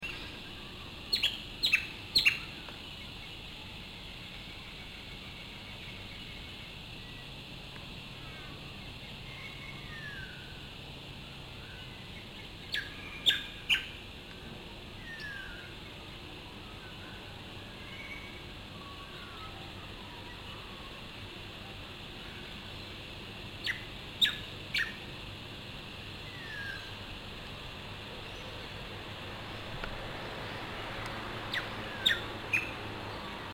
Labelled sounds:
Yellow-faced Honeyeater (Caligavis chrysops)
- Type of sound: song
- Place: Murrays Beach, City of Lake Macquarie, New South Wales, Australia
- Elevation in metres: 70
- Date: 2021-01-18 07:00
- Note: A bird calling repeatedly from high in trees beside a road